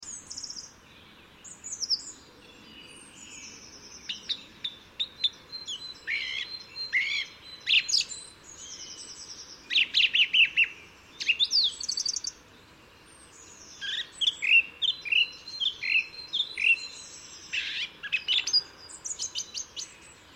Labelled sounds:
Song Thrush (Turdus philomelos)
- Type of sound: song
- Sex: male
- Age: adult
- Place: Évosges, Ain, Auvergne-Rhône-Alpes, France
- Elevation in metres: 900
- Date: 2020-02-22 10:00